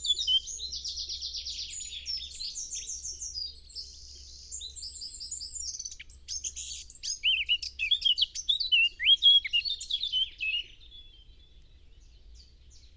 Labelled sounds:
Eurasian Blackcap (Sylvia atricapilla)
- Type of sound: song